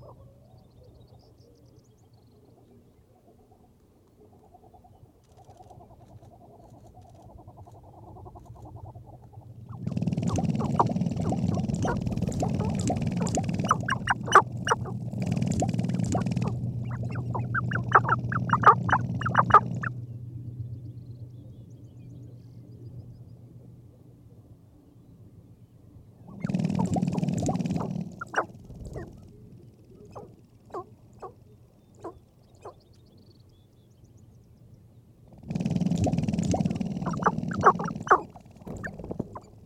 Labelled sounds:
Sharp-tailed Grouse (Tympanuchus phasianellus)
- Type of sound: song